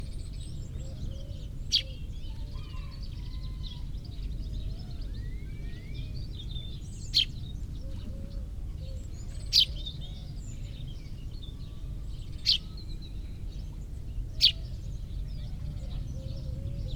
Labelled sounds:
Eurasian Tree Sparrow (Passer montanus)
- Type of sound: call
- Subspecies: montanus
- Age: adult
- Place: Ryedale District, (near Helperthorpe) North Yorkshire, England, United Kingdom
- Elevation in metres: 80
- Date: 2022-01-15 08:19
- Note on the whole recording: Tree sparrow call ... xlr sass upward pointing to Zoom H5 ... unattended time edited extended recording ... background noise